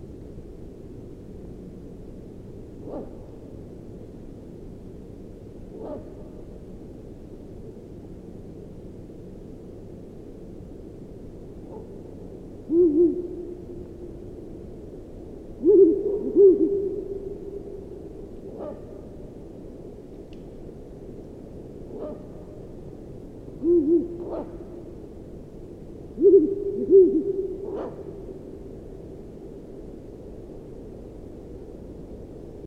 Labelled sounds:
Ural Owl (Strix uralensis)